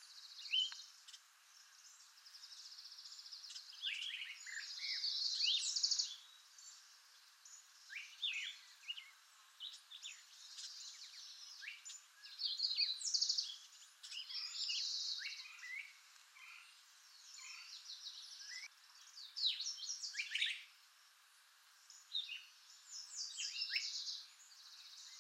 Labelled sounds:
Plumbeous Vireo (Vireo plumbeus)
- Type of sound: song